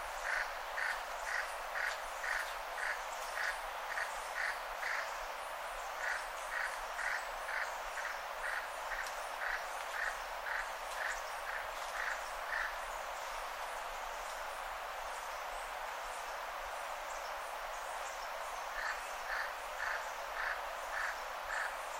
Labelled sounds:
Yellow-browed Toucanet (Aulacorhynchus huallagae)
- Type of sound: call